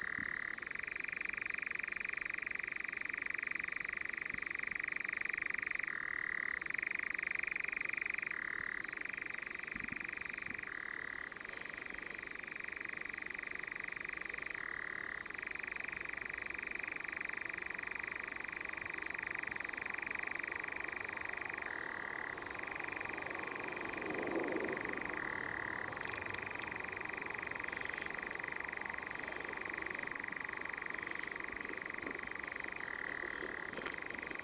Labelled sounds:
European Nightjar (Caprimulgus europaeus)
- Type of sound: song